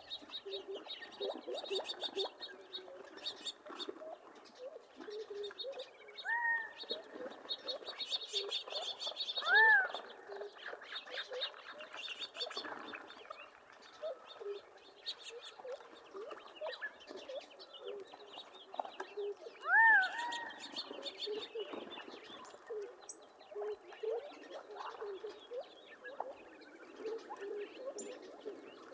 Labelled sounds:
Gambel's Quail (Callipepla gambelii)